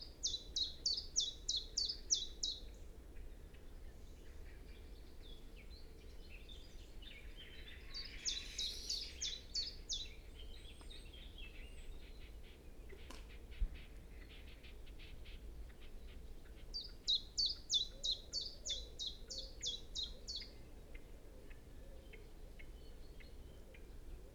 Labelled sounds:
Common Chiffchaff (Phylloscopus collybita)
- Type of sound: song